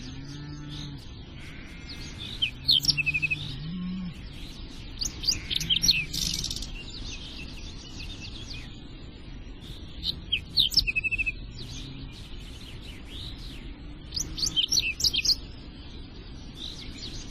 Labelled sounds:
Whinchat (Saxicola rubetra)